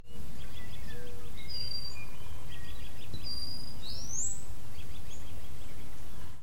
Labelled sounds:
Brown-headed Cowbird (Molothrus ater)
- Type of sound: song
- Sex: male
- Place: Bonny SWA, Yuma County, Colorado, United States
- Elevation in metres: 1100
- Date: 2016-04-15 11:30
- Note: This male was sitting in a willow bush on the edge of a cattail marsh